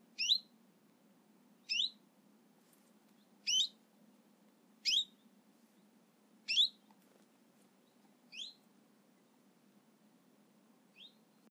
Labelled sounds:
Common Chiffchaff (Phylloscopus collybita)
- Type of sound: call
- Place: Oder-Spree (near Spreenhagen), Brandenburg, Germany
- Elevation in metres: 40
- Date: 2020-09-13 06:35